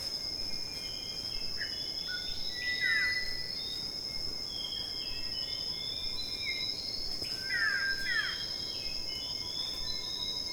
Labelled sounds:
Forest Robin (Stiphrornis erythrothorax)
- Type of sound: song
- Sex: male
- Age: adult
- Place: Mbam et Djerem National Park, WCS research station for Chimpanzee studies, main camp, Cameroon
- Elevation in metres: 750
- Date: 2019-03-04 06:30
- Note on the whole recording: After a fruitful debate with Jacques Girard, I consider that these recordings and the second cut of this species in Macaulay Library ML23383 actually correspond to the song of S.erythrothorax and not S.cyornithopsis as I considered so I came back to my original identification: forest robin. I hear this individuals in primary rainforest near the ground in a very well preserved area of forest in the park. Quiero agradecer a Jaques Girard por su ayuda y siempre disposición a debatir conmigo sobre la maravillosa avifauna de Africa occidental..Andres